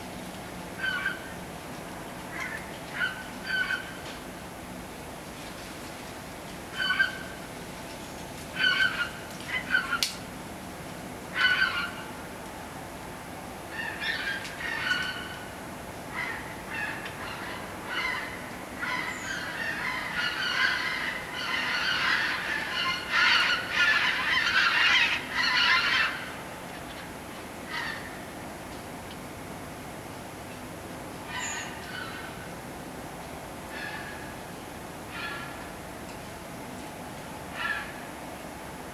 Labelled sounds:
Greater White-fronted Goose (Anser albifrons)
- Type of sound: nocturnal flight call
- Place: Dunkerque, Nord, Hauts-de-France, France
- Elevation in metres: 10
- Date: 2022-11-30 01:20